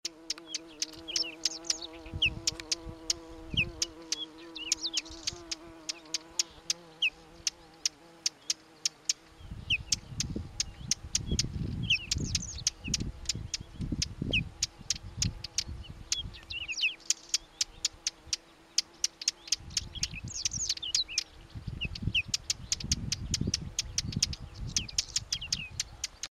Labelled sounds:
Whinchat (Saxicola rubetra)
- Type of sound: song
- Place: Toky, Pidvolochys'kyi district, Ternopil's'ka oblast, Ukraine
- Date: 2015-06-06